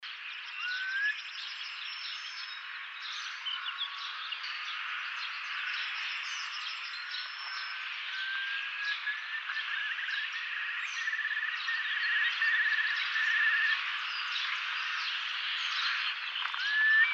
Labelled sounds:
Eurasian Curlew (Numenius arquata)
- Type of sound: song
- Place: Saint-Seine-sur-Vingeanne, Côte-d'Or, Bourgogne Franche-Comté, France
- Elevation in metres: 220
- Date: 2013-06-16 08:30